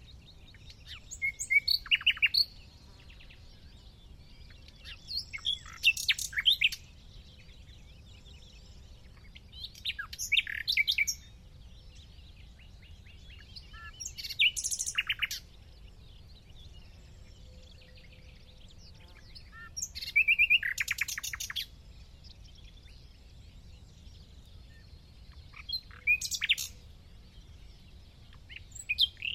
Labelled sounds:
Common Nightingale (Luscinia megarhynchos)
- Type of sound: song